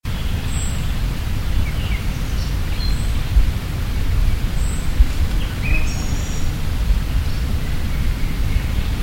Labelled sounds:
Japanese Thrush (Turdus cardis)
- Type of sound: call
- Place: Hunan province Yueyang Dong Ting Lake, China
- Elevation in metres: 30
- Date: 2010-06-11